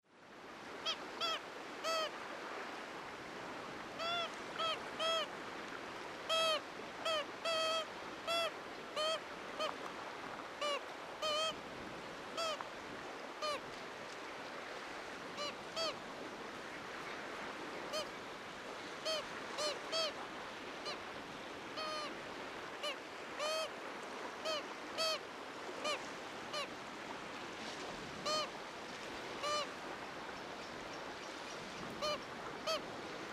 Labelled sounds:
Pied Stilt (Himantopus leucocephalus)
- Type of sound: call
- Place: Tinaroo, Queensland, Australia
- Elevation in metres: 650
- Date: 2015-08-19 13:30
- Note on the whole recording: bird foraging on the beach